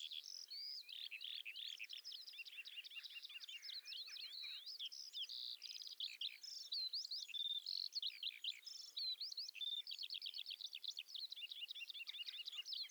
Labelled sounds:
Eurasian Skylark (Alauda arvensis)
- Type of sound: song